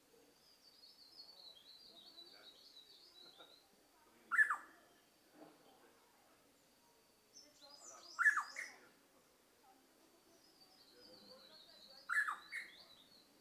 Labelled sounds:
Rusty-cheeked Scimitar Babbler (Erythrogenys erythrogenys)
- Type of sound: call